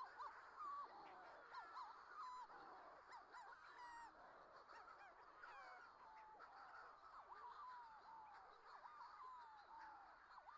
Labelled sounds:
Manx Shearwater (Puffinus puffinus)